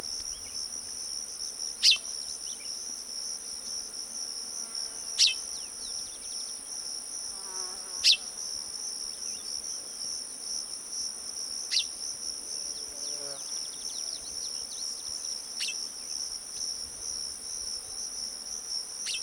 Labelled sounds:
Red-breasted Blackbird (Leistes militaris)
- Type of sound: call
- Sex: male
- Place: Canaã dos Carajás, State of Pará, Brazil
- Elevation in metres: 750
- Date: 2022-03-22 09:30